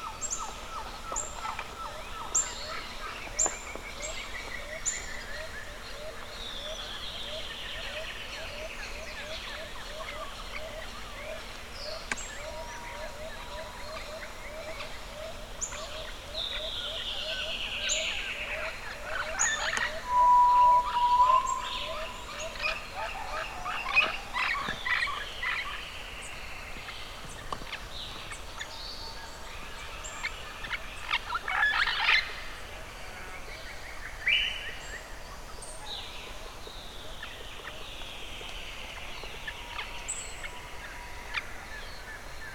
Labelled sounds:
Red-legged Tinamou (Crypturellus erythropus)
- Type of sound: song